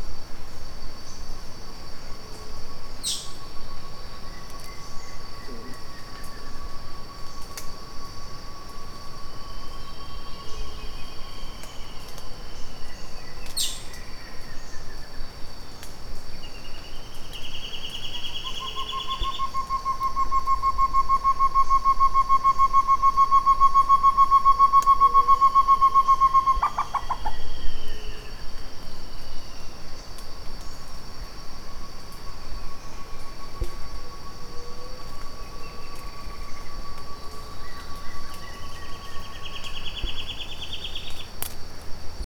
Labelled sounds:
Short-tailed Antthrush (Chamaeza campanisona)
- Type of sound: song